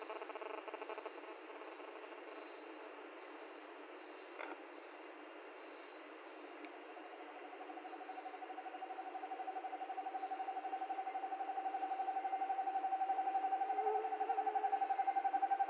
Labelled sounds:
Black-capped Screech Owl (Megascops atricapilla)
- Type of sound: song